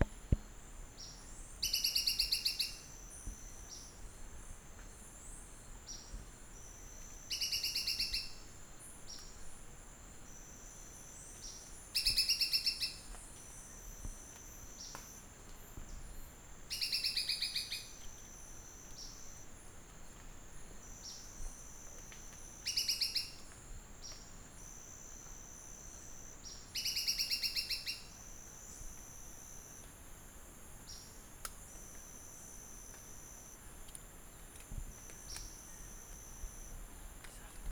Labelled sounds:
Tschudi's Woodcreeper (Xiphorhynchus chunchotambo)
- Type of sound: song
- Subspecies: napensis
- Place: Nuevo Mundo, Resguardo Indígena Jardín de la Sierra, Orito, Putumayo, Colombia
- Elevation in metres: 1000
- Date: 2016-02-29 12:35
- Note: First records of Tschudi's Woodcreeper (Xiphorhynchus chunchotambo napensis) for Colombia !! Thanks Willem-Pier Vellinga for iD